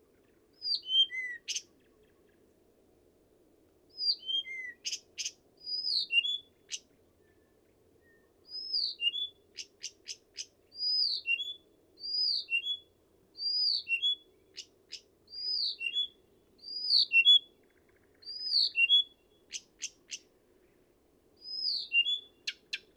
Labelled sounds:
Blyth's Reed Warbler (Acrocephalus dumetorum)
- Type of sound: song